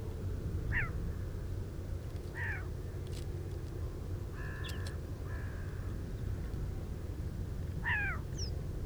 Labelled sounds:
Short-eared Owl (Asio flammeus)
- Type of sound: alarm call, flight call
- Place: Roz-sur-Couesnon, Ille-et-Vilaine, Brittany, France
- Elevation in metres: 10
- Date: 2022-12-09 13:26